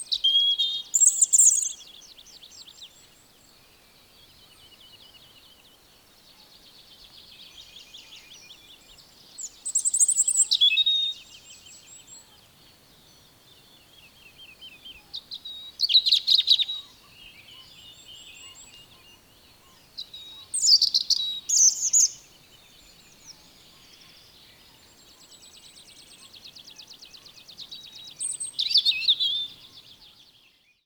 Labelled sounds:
European Robin (Erithacus rubecula)
- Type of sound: song